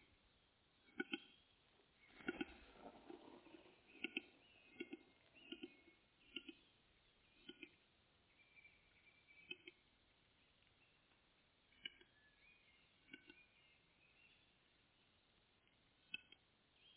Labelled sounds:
Western Capercaillie (Tetrao urogallus)
- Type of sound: song